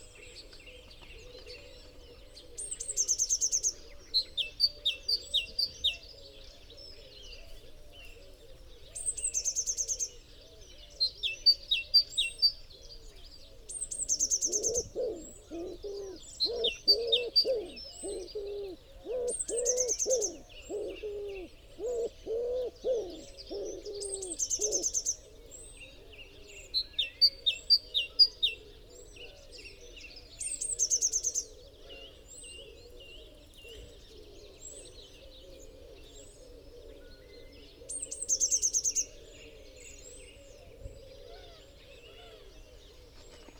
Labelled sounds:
Great Tit (Parus major)
- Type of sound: song